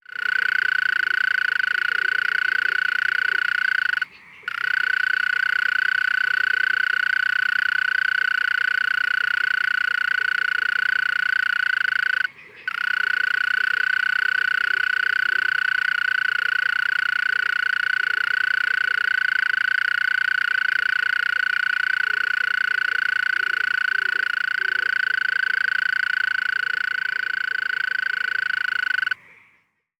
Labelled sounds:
European mole cricket (Gryllotalpa gryllotalpa)
- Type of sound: calling song
- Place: Breuil-Magné, Charente-Maritime, Nouvelle-Aquitaine, France
- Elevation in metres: 0
- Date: 2024-04-06 21:20